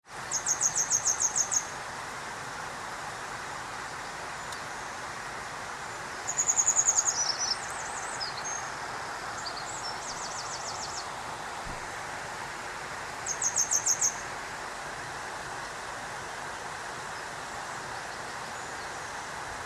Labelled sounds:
Grey Wagtail (Motacilla cinerea)
- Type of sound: song
- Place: Donões, Montalegre, Vila Real, Portugal
- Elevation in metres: 950
- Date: 2019-06-15 09:35